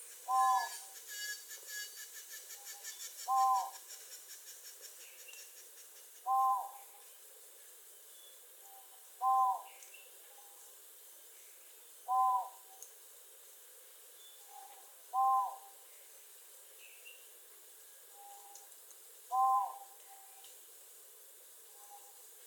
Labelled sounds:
Broad-billed Motmot (Electron platyrhynchum)
- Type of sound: call
- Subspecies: pyrrholaemum
- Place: Desvelo, near Pampa San Lorenzo, Beni, Bolivia
- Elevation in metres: 150
- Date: 2023-10-18 10:24